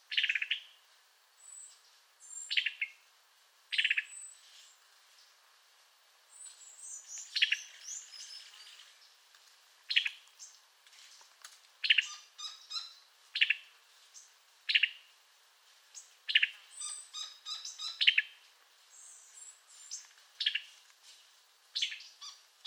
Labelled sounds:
Summer Tanager (Piranga rubra)
- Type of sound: call